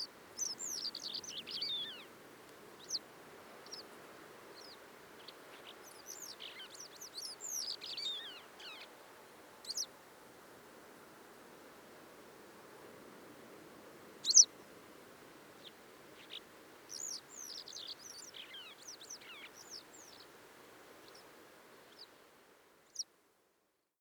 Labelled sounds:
Western Yellow Wagtail (Motacilla flava)
- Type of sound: song